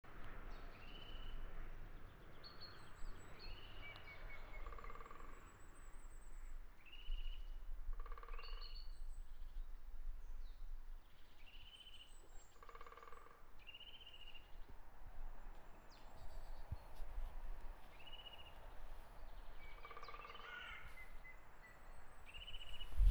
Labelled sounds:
Eurasian Nuthatch (Sitta europaea)
- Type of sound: call
- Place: Memmingen, Schwaben, Bayern, Germany
- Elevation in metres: 600
- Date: 2019-03-12 08:30
- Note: Hello everyone :) Please I need your help. I heard two birds yesterday and I'm not sure if these were correctly identified by me. The first, I think is a Nuthatch (you can hear it in sec 1, 7, ...). Or is it a Crested tit? And the second voice, I hope, is a Grey-headed Woodpecker (second 4 and 19)? I would be very pleased, if you can help me. Bye Anna